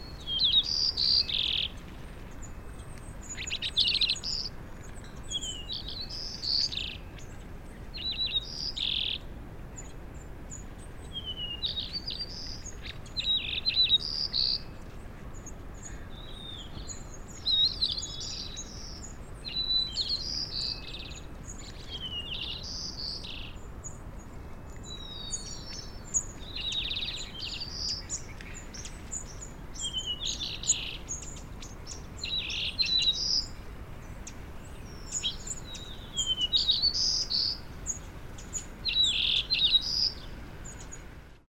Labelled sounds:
White-crowned Sparrow (Zonotrichia leucophrys)